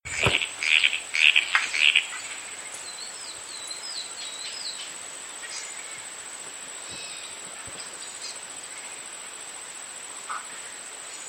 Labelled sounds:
Black-tailed Tityra (Tityra cayana)
- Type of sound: song
- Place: Roura, Beauséjour, French Guiana
- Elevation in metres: 110
- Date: 2018-06-09 17:30